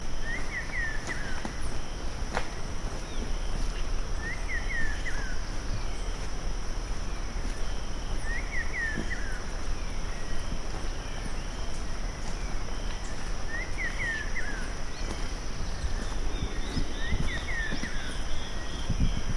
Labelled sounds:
Slate-colored Grosbeak (Saltator grossus)
- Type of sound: song
- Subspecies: grossus
- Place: Ridge south of Miazi, Nangaritza, Zamora-Chinchipe, Ecuador
- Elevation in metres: 1100
- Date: 2020-02-01 10:05